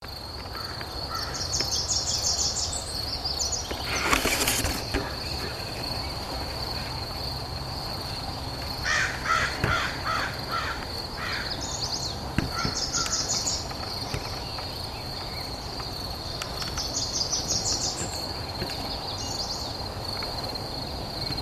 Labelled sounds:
Wilson's Warbler (Cardellina pusilla)
- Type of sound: song
- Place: Española, Rio Arriba County, New Mexico, United States
- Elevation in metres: 1700
- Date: 2014-05-31 06:48